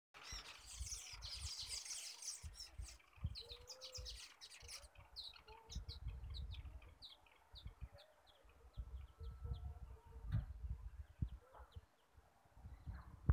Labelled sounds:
Eastern Golden Weaver (Ploceus subaureus)
- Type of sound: song
- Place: kwakilusu, oloitoktok, Kenya
- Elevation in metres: 1400
- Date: 2017-10-30 16:21
- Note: a small breeding colony of weavers